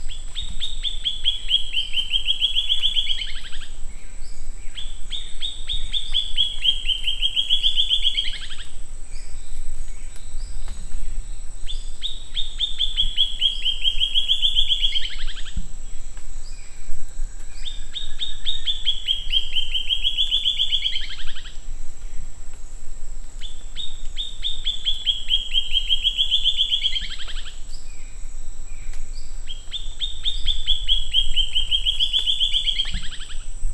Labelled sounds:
Scaly-throated Leaftosser (Sclerurus guatemalensis)
- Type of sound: song
- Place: Pipeline Road, Soberania National Park, Panama
- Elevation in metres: 70
- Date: 2018-12-16 08:11